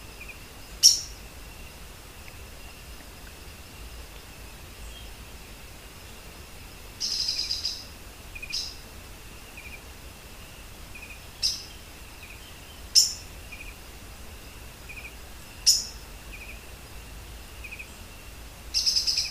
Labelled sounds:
Rufous-breasted Leaftosser (Sclerurus scansor)
- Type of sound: aberrant, song
- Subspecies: cearensis
- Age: adult
- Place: Crato, Ceará, Brazil
- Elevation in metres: 950
- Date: 2022-02-08 10:30